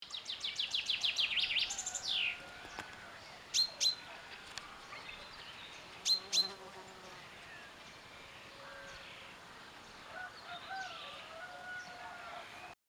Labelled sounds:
Common Chaffinch (Fringilla coelebs)
- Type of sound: call, song
- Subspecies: coelebs
- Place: Toky, Pidvolochys'kyi district, Ternopil's'ka oblast, Ukraine
- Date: 2019-05-26 11:43